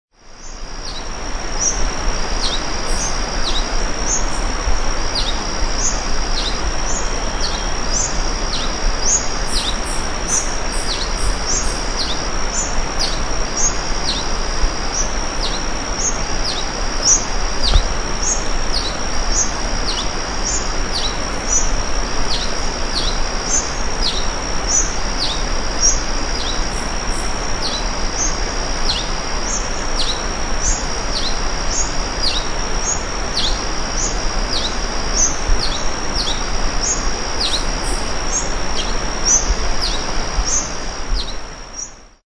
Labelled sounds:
Yellow-throated Bush Tanager (Chlorospingus flavigularis)
- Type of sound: song
- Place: San Pedro, Manu Road, Cusco, Peru
- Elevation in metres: 1300
- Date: 2010-09-07 16:10